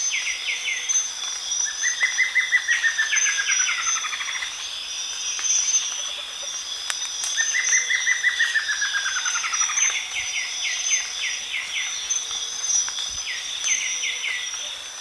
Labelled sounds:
Plain Antvireo (Dysithamnus mentalis)
- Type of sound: song